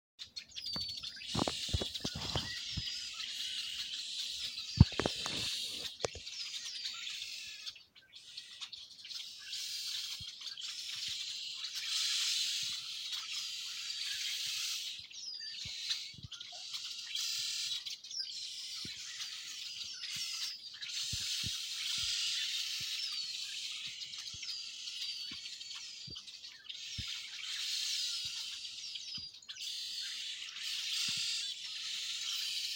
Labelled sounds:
Red-shouldered Blackbird (Agelaius assimilis)